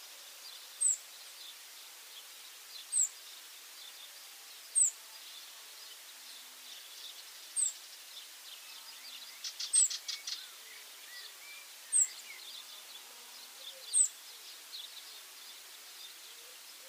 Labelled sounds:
Rock Bunting (Emberiza cia)
- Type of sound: alarm call